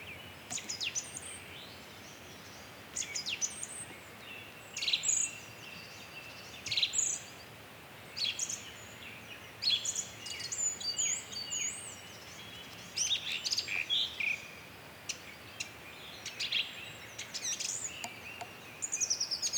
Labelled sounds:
Song Thrush (Turdus philomelos)
- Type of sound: song